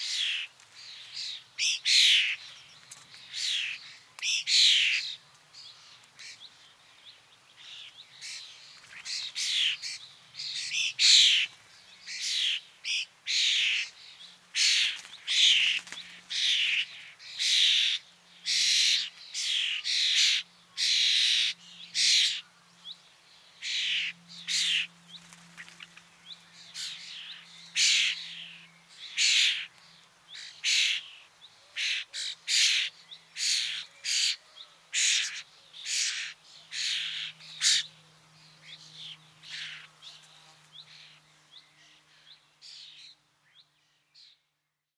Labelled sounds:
Common Starling (Sturnus vulgaris)
- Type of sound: begging call